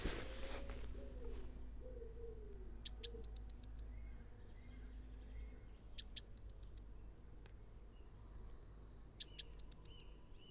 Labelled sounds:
Eurasian Blue Tit (Cyanistes caeruleus)
- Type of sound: song
- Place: Ryedale District (near Helperthorpe), North Yorkshire, England, United Kingdom
- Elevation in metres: 80
- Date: 2016-04-28 06:08
- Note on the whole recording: Blue tit song ... not filtered ... parabolic ... background noise